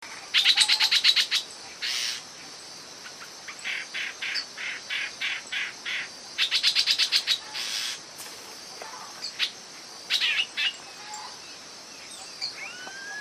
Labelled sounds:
Variable Oriole (Icterus pyrrhopterus)
- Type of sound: call
- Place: Turvo, Santa Catarina, Brazil
- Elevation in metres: 30
- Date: 2011-07-23 08:15